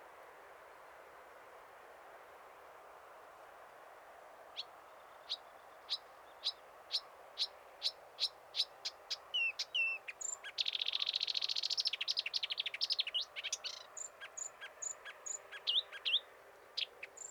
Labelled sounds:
Marsh Warbler (Acrocephalus palustris)
- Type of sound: song